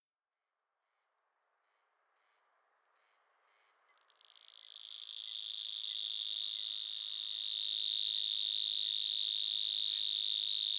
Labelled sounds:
Savi's Warbler (Locustella luscinioides)
- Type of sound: song
- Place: Vogelkijkscherm Bosmankade (near Reeuwijk), Bodegraven-Reeuwijk, Zuid-Holland, Netherlands
- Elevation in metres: 0
- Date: 2021-05-19 00:15